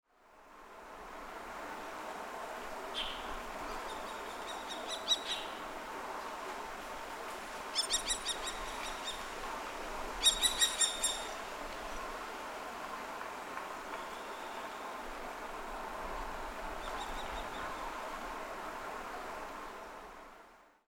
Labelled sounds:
Common Kestrel (Falco tinnunculus)
- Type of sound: flight call
- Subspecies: interstinctus
- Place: Tianlin Community, Shanghai, China
- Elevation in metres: 10
- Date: 2022-06-28 08:28